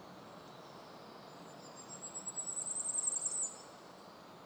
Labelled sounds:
Common Firecrest (Regulus ignicapilla)
- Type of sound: song
- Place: Monserrate (near Viana do Castelo), Viana do Castelo, Viana do Castelo District, Portugal
- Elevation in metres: 220
- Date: 2024-04-01 09:00